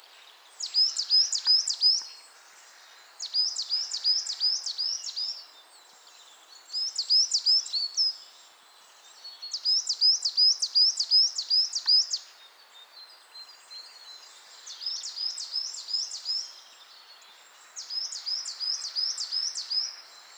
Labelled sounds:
Coal Tit (Periparus ater)
- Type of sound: song
- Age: adult
- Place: Forest NW Eckenhagen, Germany
- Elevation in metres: 340
- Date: 2023-02-22 08:42